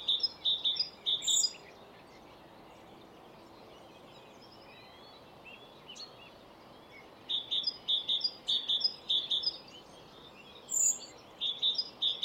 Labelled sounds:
Great Tit (Parus major)
- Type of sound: song